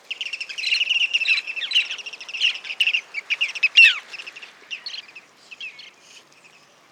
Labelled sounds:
Curlew Sandpiper (Calidris ferruginea)
- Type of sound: flight call
- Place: Île-de-Sein, Finistère, Bretagne, France
- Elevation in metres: 0
- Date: 2020-09-06 08:00